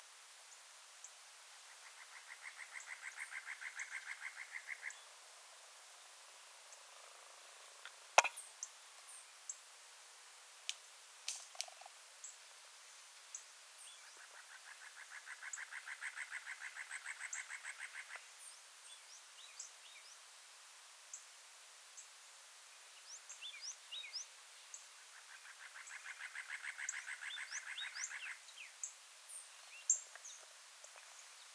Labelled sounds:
Cactus Wren (Campylorhynchus brunneicapillus)
- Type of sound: call
- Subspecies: brunneicapillus
- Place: Minas Mordor, Sinaloa, Mexico
- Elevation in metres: 50
- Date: 2020-03-14 08:30